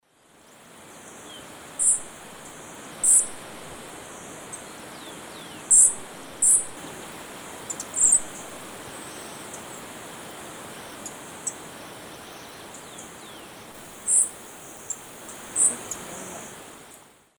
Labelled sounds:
Yellow-throated Bush Tanager (Chlorospingus flavigularis)
- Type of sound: call, calls
- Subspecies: flavigularis
- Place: Zamora-Chinchipe: lower Loja-Zamora road, Ecuador
- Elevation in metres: 1400
- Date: 1997-09-08